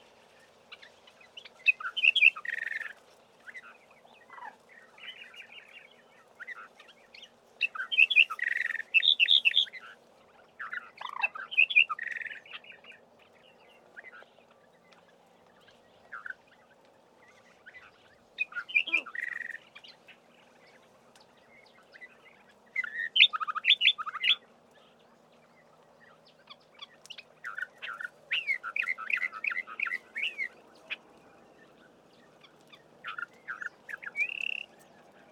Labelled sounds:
Lesser Swamp Warbler (Acrocephalus gracilirostris)
- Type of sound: song